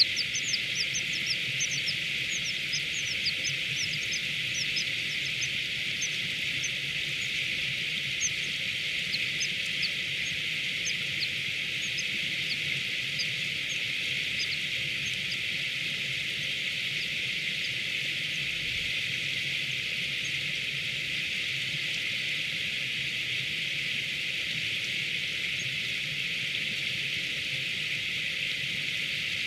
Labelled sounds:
White-throated Dipper (Cinclus cinclus)